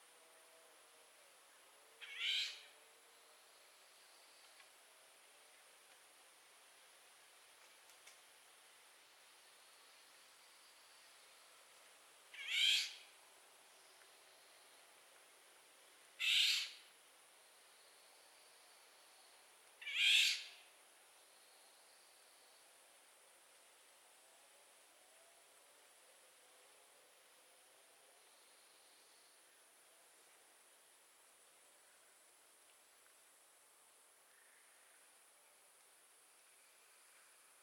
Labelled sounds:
Eurasian Golden Oriole (Oriolus oriolus)
- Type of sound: begging call